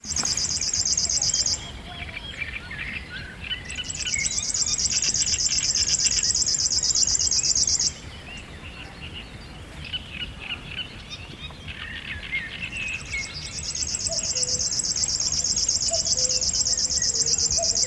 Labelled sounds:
River Warbler (Locustella fluviatilis)
- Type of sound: song
- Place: Nationalpark Unteres Odertal (near Schwedt), Brandenburg, Germany
- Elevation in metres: 0
- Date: 2015-04-30 00:00